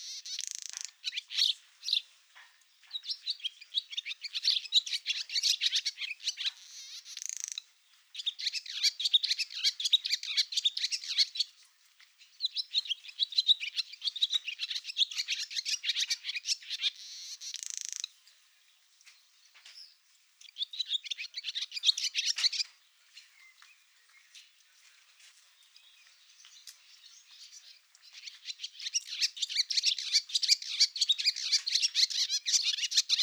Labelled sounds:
Barn Swallow (Hirundo rustica)
- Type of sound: song